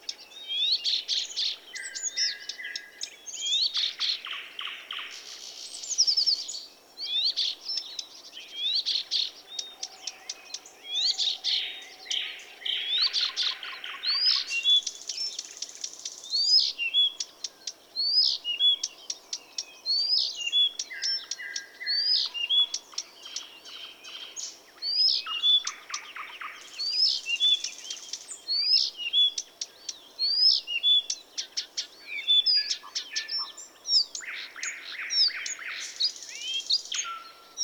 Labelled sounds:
Blyth's Reed Warbler (Acrocephalus dumetorum)